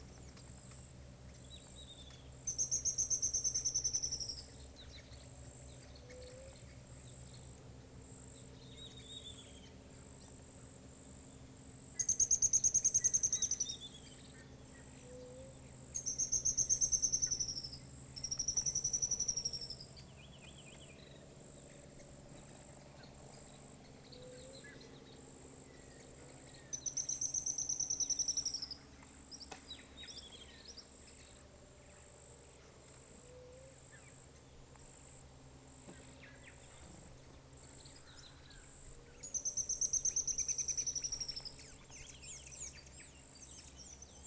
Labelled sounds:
White-bellied Piculet (Picumnus spilogaster)
- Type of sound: song
- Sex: female, male
- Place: left bank of Rio Uraricuera, just east of BR-174, Roraima, Brazil
- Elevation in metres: 80
- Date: 2013-02-04 06:53
- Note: Distance to mic. 5m (first four phrases) then at 12m for last two. Male (nearest bird) singing after playback of self (XC122698), with female responding in distance at 15-20m